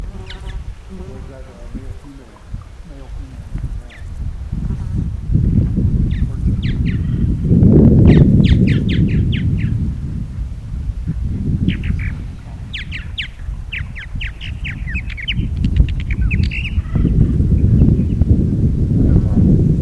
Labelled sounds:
Purple Martin (Progne subis)
- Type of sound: song
- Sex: female, male
- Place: Winters Ridge, Tejon Ranch, Kern County, California, United States
- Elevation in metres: 1800
- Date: 2017-07-01 11:30
- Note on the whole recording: Recorded at a purple martin nesting colony along the top of the ridge in open oak woodland. The dominant tree in the area is valley oak with scattered blue oak. Human voices and wind are also audible. Equipment: Sony PCM-M10 and a Sennheiser ME67. Edits to the file: trimmed at both ends